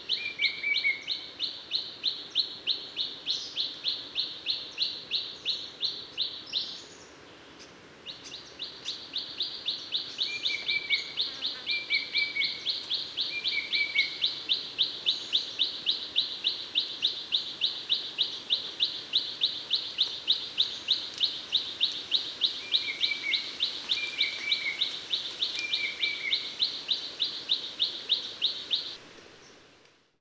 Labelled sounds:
Banded Bay Cuckoo (Cacomantis sonneratii)
- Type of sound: song